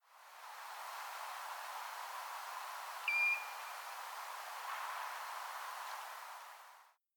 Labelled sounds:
European Golden Plover (Pluvialis apricaria)
- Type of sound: nocturnal flight call
- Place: Stockholm, Stockholm Municipality, Stockholms län, Sweden
- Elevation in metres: 40
- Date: 2020-08-28 04:30